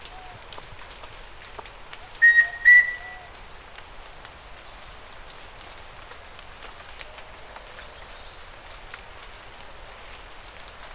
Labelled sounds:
Rufous-breasted Antthrush (Formicarius rufipectus)